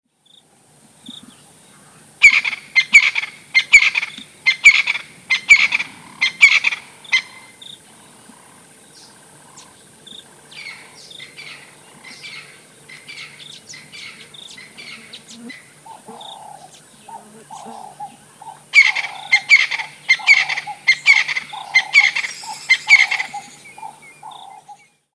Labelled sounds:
Crested Francolin (Ortygornis sephaena)
- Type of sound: song
- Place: Bushwillow Estate, Vaalkop Dam Nature Reserve, near Beestekraal, North West, South Africa
- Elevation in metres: 1000
- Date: 2016-12-24 18:00
- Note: Loud calls from an unseen bird at dusk. The call towards the end of the clip is a Tree Squirrel